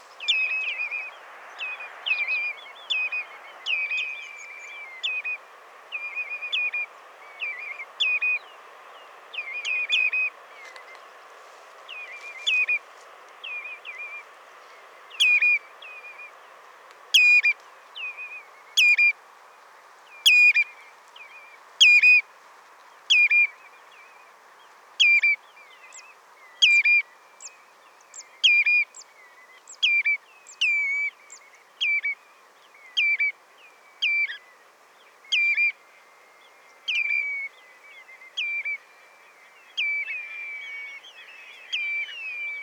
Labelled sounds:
Common Redshank (Tringa totanus)
- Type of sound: flight call
- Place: Marck, Pas-de-Calais, Hauts-de-France, France
- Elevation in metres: 0
- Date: 2021-09-05 07:00